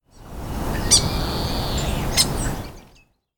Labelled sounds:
New Zealand Fantail (Rhipidura fuliginosa)
- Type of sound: call
- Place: Ngunguru, Whangarei District, Northland, New Zealand
- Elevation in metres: 10
- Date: 2018-09-23 07:55
- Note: Nearby bird foraging